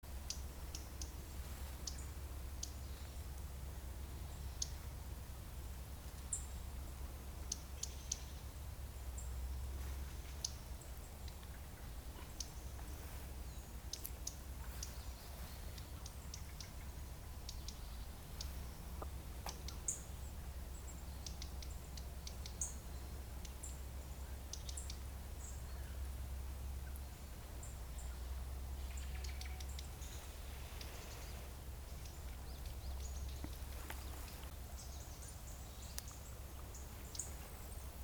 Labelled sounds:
Common Redstart (Phoenicurus phoenicurus)
- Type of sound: call
- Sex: male
- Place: Novocheboksarsk, gorod Novocheboksarsk, Chuvashia, Russian Federation
- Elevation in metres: 60
- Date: 2013-09-14 09:00